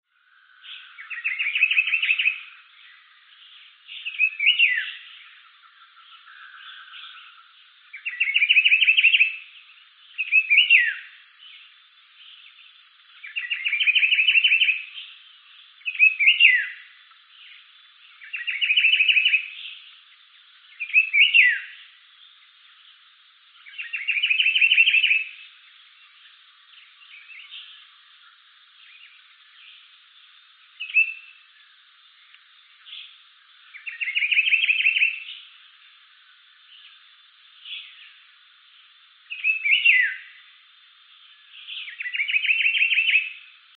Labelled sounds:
Rufous-browed Peppershrike (Cyclarhis gujanensis)
- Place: Santa Rosa National Park, Costa Rica
- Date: 2006-05-01